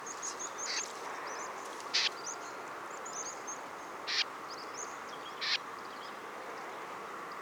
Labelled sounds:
Common Snipe (Gallinago gallinago)
- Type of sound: flight call
- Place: Lège-Cap-Ferret, Gironde, Nouvelle-Aquitaine, France
- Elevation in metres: 10
- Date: 2019-10-27 08:00